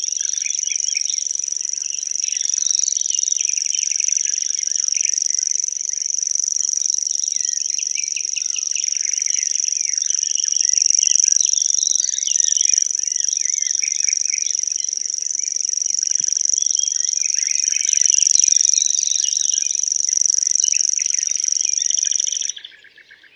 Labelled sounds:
Common Grasshopper Warbler (Locustella naevia)
- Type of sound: song